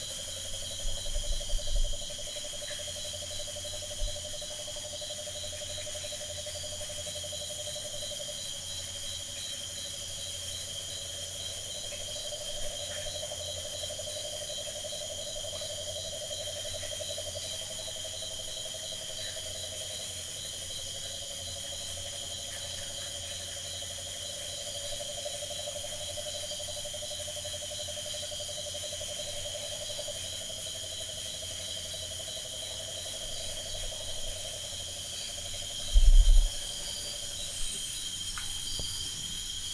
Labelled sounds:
Middle American Screech Owl (Megascops guatemalae)
- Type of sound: song
- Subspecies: vermiculatus
- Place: Pocosol Station, Children´s Eternal Rainforest, Costa Rica
- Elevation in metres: 700
- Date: 2022-04-20 20:00